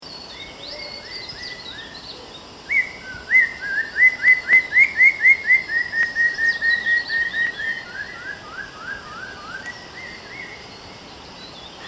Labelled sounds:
Chestnut-hooded Laughingthrush (Pterorhinus treacheri)
- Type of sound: song
- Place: Mount Kinabalu, Sabah, Borneo, Malaysia